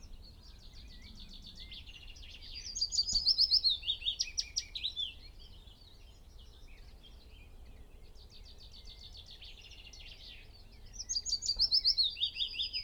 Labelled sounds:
Willow Warbler (Phylloscopus trochilus)
- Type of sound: song